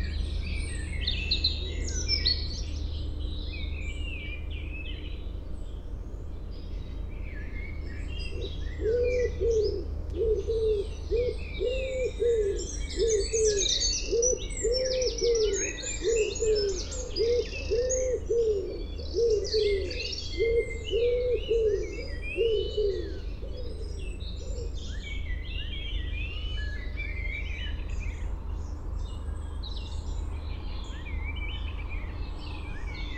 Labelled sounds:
Common Wood Pigeon (Columba palumbus)
- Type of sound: song